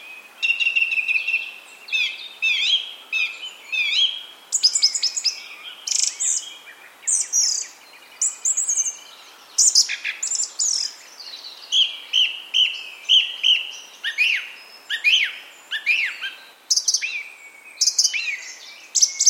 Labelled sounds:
Song Thrush (Turdus philomelos)
- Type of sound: song